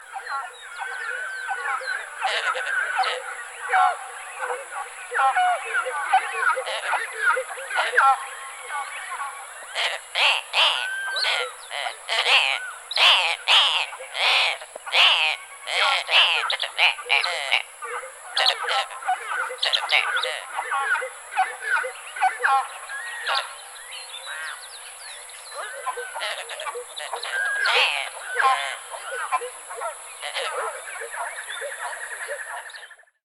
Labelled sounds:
Black-collared Hawk (Busarellus nigricollis)
- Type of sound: call
- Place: San Pablo marsh, Carabobo, Venezuela
- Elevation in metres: 0
- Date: 1996-07-27 09:00
- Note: ID certainty 100%. (Archiv. tape 46 side A track 30 seq. A)